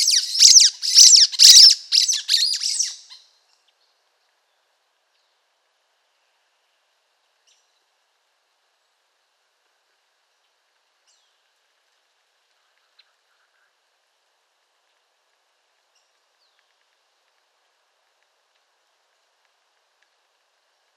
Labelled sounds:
Sulphur-bellied Flycatcher (Myiodynastes luteiventris)
- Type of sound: call